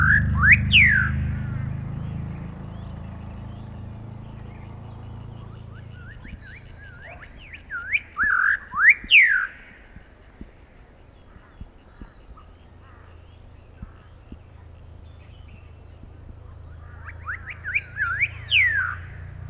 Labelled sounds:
Striated Laughingthrush (Grammatoptila striata)
- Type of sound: song
- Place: Hanumangarhi Nainital Uttarakhand, India
- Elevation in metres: 1900
- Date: 2020-04-11 07:30